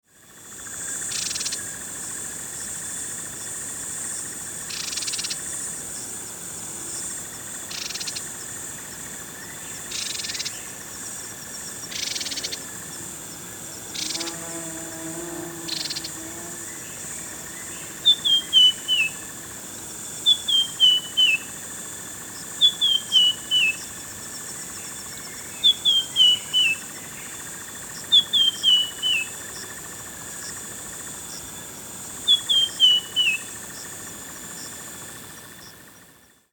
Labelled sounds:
White-browed Scrub Robin (Cercotrichas leucophrys)
- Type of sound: alarm call, call, song
- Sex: male
- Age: adult
- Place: Tramore Estate, Banket, Mashonaland West Province, Zimbabwe
- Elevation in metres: 1300
- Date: 1992-10-24 19:00
- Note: A male vocalizing near a rural farm garden. Original recording analogue; converted to digital. Recording modified slightly, using high and low pass filtering and normalization